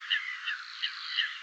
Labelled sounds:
Savi's Warbler (Locustella luscinioides)
- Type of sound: song
- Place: Landshut (near Eching), Lower Bavaria, Bavaria, Germany
- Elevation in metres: 400
- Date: 2013-06-07 19:30
- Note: Habitat: reeds Recorder/Microphone: Olympus LS-11 Editing: high-pass filter, low-pass filter, normalization, noise reduction